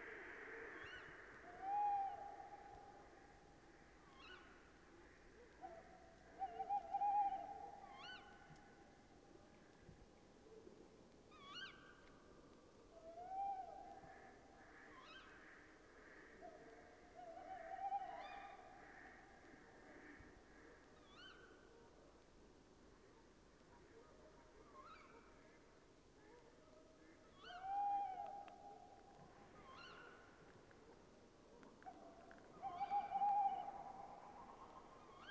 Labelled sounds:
Tawny Owl (Strix aluco)